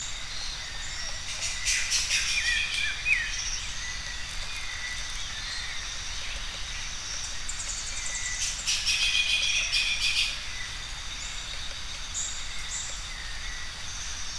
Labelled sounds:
Red-crowned Ant Tanager (Habia rubica)
- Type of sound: call
- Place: Boa Nova humid area, Bahia, Brazil
- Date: 2004-02-05 07:30
- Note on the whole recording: ID certainty 100%. (Archiv. tape 307 side B track 25 seq. D)